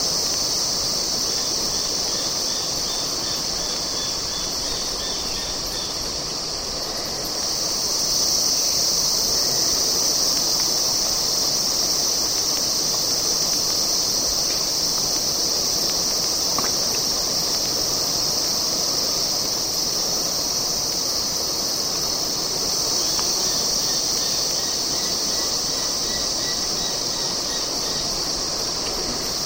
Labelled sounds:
Variable Goshawk (Accipiter hiogaster)
- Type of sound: call
- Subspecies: rufoschistaceus
- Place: Nr Tirotonga, Isabel Province, Solomon Islands
- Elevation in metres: 550
- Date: 2015-05-22 10:00
- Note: Distant, but one of the less usual subspecies in this complex, long overdue for splitting out